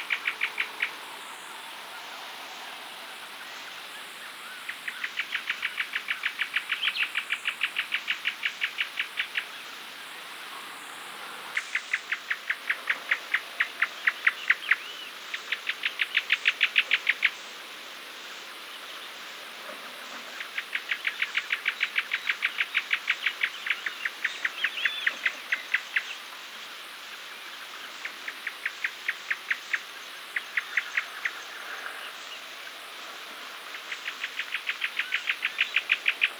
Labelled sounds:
Serra Antwren (Formicivora serrana)